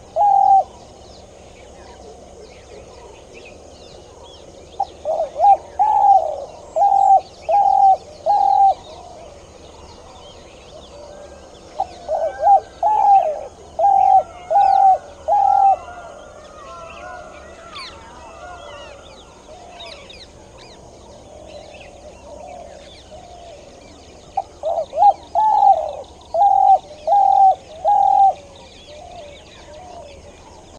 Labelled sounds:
Spotted Dove (Spilopelia chinensis)
- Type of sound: song